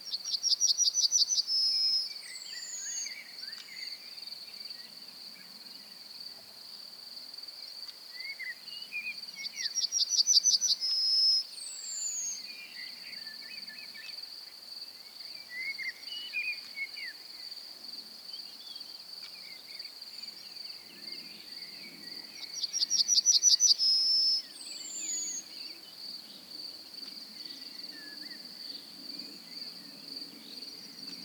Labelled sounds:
Yellowhammer (Emberiza citrinella)
- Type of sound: song